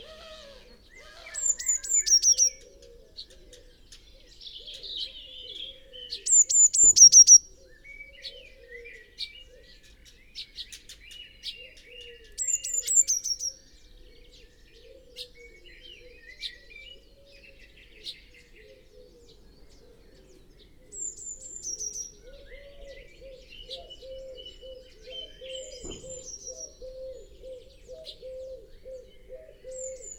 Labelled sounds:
Eurasian Blue Tit (Cyanistes caeruleus)
- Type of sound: song